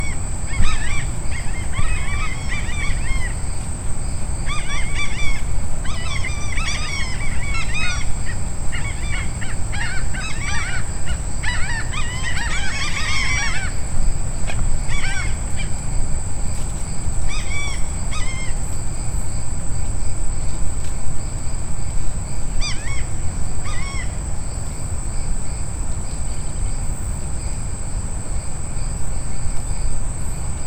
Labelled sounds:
Large-billed Tern (Phaetusa simplex)
- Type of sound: song
- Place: Puesto Militar de Abuna, Pando, BO, Bolivia
- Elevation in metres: 150
- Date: 2005-11-07 13:00
- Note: track T342. Habitat: River. Weather: Overcast. Perch height: 20 to 30m. Distance to observer: 10 to 20m. Id-ed by: Voice+Sight. Sex of main vocalizer: ?. Number vocalizing: 6